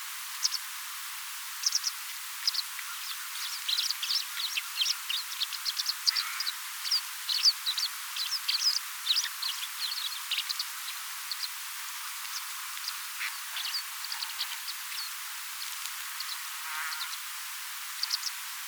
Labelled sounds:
White Wagtail (Motacilla alba)
- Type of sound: call, song
- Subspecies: yarrellii
- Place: Bray Head, Kerry, Ireland
- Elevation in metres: 120
- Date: 2013-08-26 15:21
- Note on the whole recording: male bird ssp. yarellii calling and singing, bird not in breeding plumage, might be already non-breeding plumage or a young male